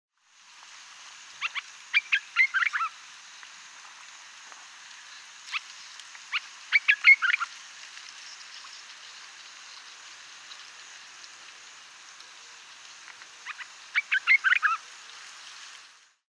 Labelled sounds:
Common Bulbul (Pycnonotus barbatus)
- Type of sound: song
- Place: Bilen Lodge area, Ethiopia
- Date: 2015-12-06 17:00